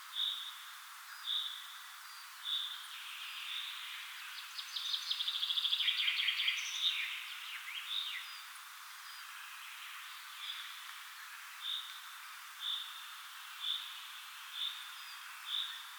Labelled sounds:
Common Chaffinch (Fringilla coelebs)